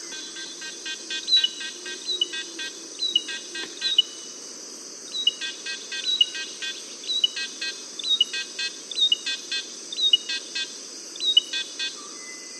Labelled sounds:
Spangled Drongo (Dicrurus bracteatus)
- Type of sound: song
- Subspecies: morotensis
- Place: Primary hill forest, East Morotai, Morotai Island, North Maluku, Indonesia
- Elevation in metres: 450
- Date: 2017-07-13 08:00